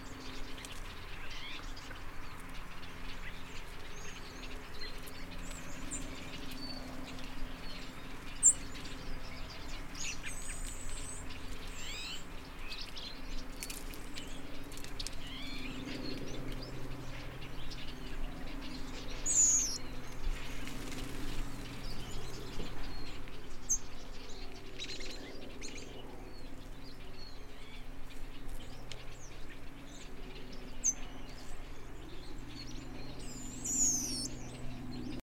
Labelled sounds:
Spotted Towhee (Pipilo maculatus)
- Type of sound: Recorded on a Marantz PMD661 recorder using a Sennheiser ME66 microphone. playback-used:no